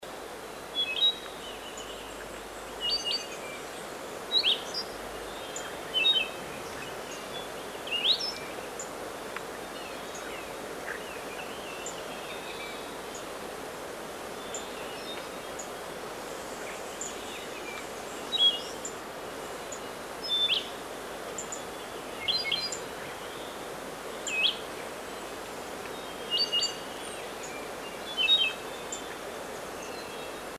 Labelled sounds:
Andean Solitaire (Myadestes ralloides)
- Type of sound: song
- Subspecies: plumbeiceps
- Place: Antioquia: Mesenia, Colombia
- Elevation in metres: 2250
- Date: 2004-08-23 06:12
- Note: Tape ref. B 673-685